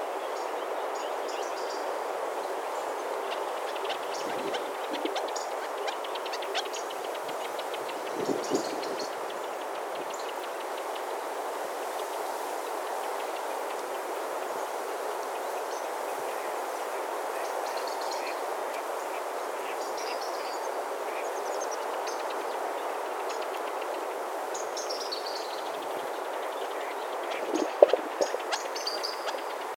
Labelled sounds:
Gambel's Quail (Callipepla gambelii)